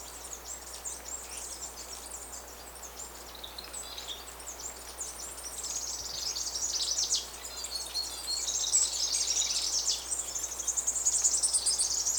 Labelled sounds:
Citrine Warbler (Myiothlypis luteoviridis)
- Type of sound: song